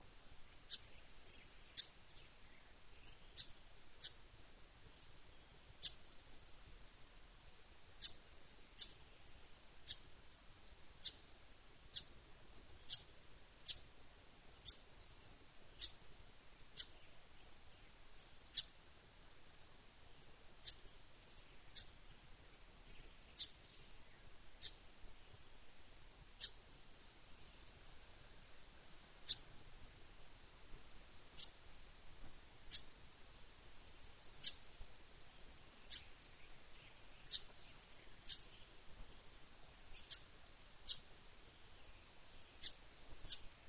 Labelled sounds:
Song Sparrow (Melospiza melodia)
- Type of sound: call
- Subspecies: mexicana
- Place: Mx, Distrito Federal, Lomas de Bezares, Calle Colina, Mexico
- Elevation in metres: 2400
- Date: 2015-06-07 10:00